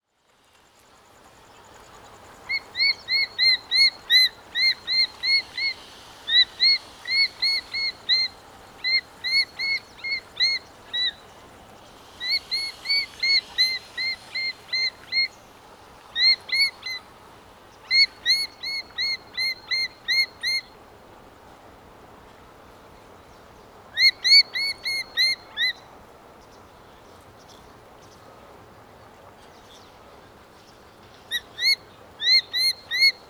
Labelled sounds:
Little Grebe (Tachybaptus ruficollis)
- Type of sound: alarm call, call
- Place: Xihuanhai Line, Dali, Yunnan, China
- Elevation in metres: 2000
- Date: 2023-07-14 19:18